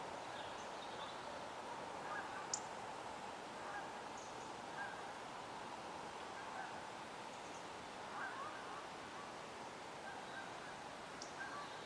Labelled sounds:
Canada Goose (Branta canadensis)
- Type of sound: nocturnal flight call
- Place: Great Britain (near Allesley), West Midlands, England, United Kingdom
- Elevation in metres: 100
- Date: 2021-09-25 19:25
- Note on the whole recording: Recording was made from my garden in a semi-rural/suburban area on the outskirts of Coventry UK. The area borders farmland and is well wooded. Date 26/09/21, time 19:25. Weather conditions, clear, 18ºC, wind direction:S wind speed 4 km/h, visibility: excellent (60km)